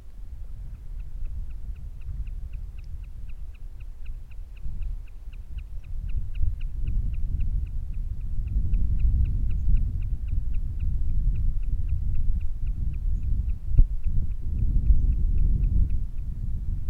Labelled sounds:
Common Snipe (Gallinago gallinago)
- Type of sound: call